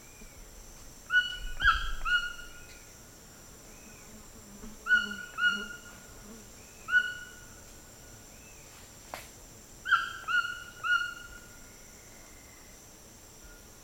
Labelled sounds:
White-throated Toucan (Ramphastos tucanus)
- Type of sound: song